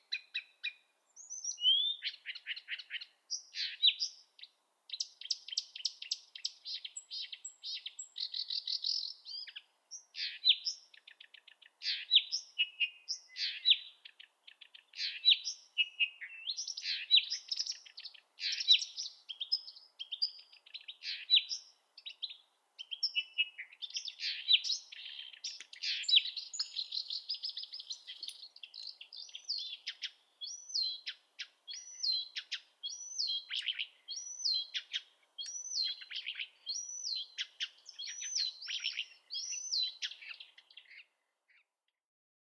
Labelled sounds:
Blyth's Reed Warbler (Acrocephalus dumetorum)
- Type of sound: song